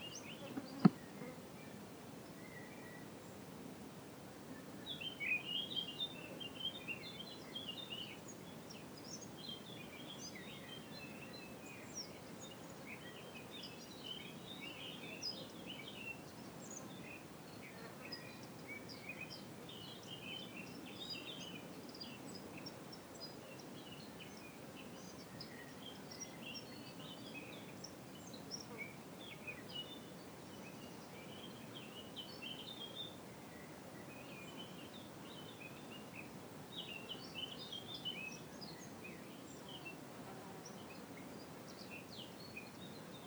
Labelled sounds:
Eurasian Blackcap (Sylvia atricapilla)